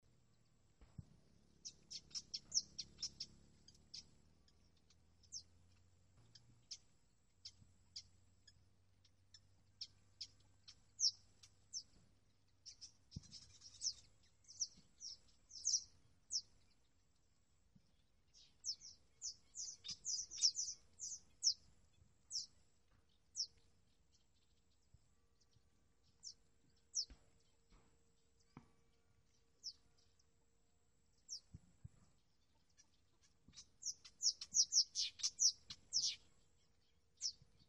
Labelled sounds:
Black-headed Weaver (Ploceus melanocephalus)
- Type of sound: call, song
- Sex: female, male
- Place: brazo del este, sevilla, andalucía, Spain
- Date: 2015-07-29